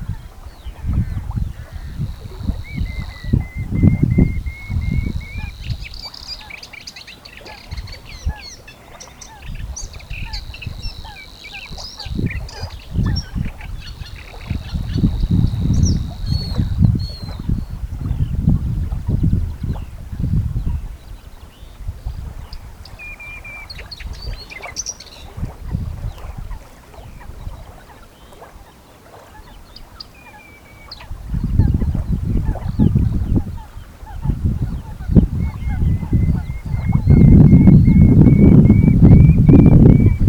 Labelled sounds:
Moustached Warbler (Acrocephalus melanopogon)
- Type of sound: song